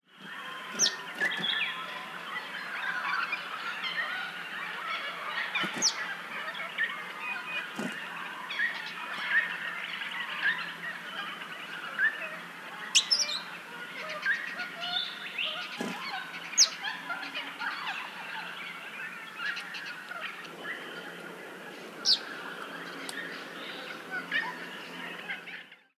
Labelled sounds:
Mistletoebird (Dicaeum hirundinaceum)
- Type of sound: call, song
- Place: Gilgai Wetland, Pilliga, New South Wales, Australia
- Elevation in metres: 220
- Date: 2020-06-28 08:00